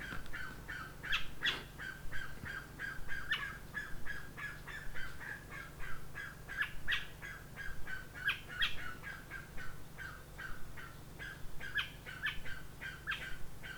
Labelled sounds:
Andean Guan (Penelope montagnii)